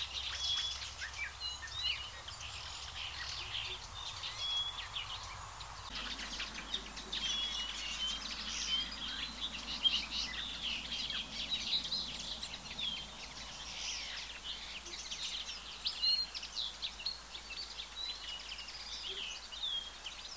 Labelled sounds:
Common Linnet (Linaria cannabina)